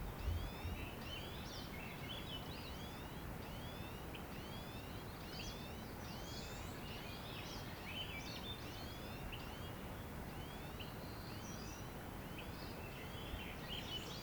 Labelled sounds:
Pine Siskin (Spinus pinus)
- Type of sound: call
- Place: Bowman Lake GNP, Flathead County, Montana, United States
- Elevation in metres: 1200
- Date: 2016-06-16 21:26